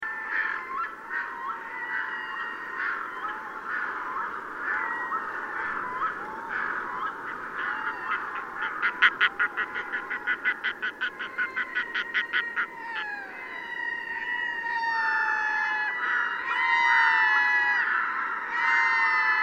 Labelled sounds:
Red-throated Loon (Gavia stellata)
- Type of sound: call, song
- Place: Knuthöjdmossen, Hällefors Närke, Sweden
- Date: 2010-07-18 21:10
- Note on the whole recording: cacophony of several pairs